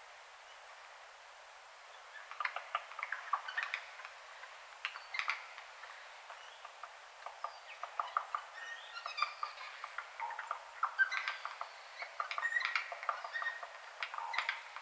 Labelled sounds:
Eurasian Jay (Garrulus glandarius)